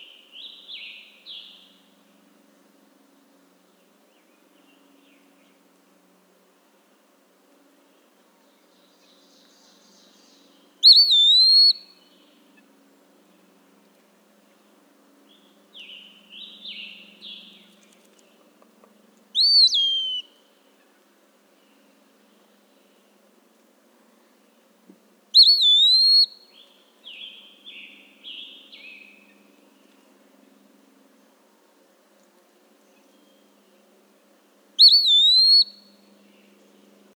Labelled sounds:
Eastern Wood Pewee (Contopus virens)
- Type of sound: song